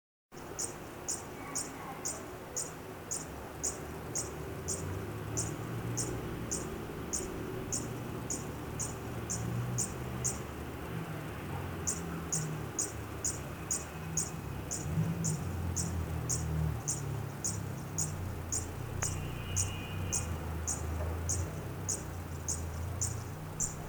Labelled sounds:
Sparkling Violetear (Colibri coruscans)
- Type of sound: flight call, song
- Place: Quito, Distrito Metropolitano de Quito, Pichincha, Ecuador
- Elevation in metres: 2800
- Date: 2015-04-27 17:00